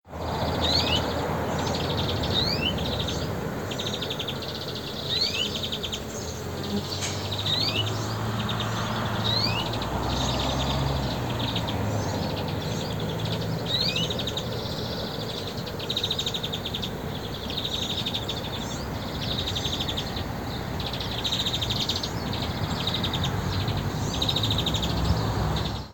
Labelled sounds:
Western Bonelli's Warbler (Phylloscopus bonelli)
- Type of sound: call, song
- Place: Cuenca Alta del Manzanares (near Soto del Real), Madrid, Comunidad de Madrid, Spain
- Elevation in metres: 1000
- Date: 2020-06-29 10:43
- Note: Grabado en bosque de Robles